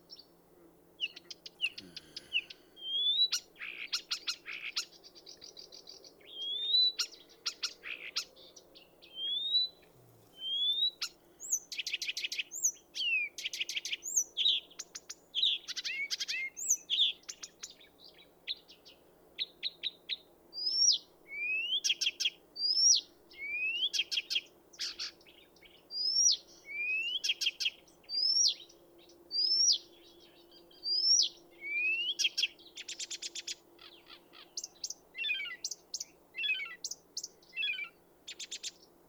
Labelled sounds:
Blyth's Reed Warbler (Acrocephalus dumetorum)
- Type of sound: song